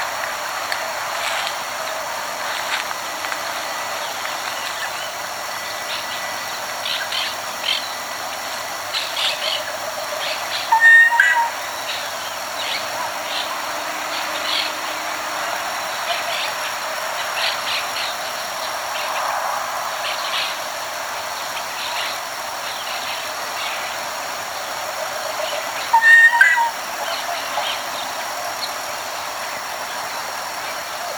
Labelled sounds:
Solitary Cacique (Cacicus solitarius)
- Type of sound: song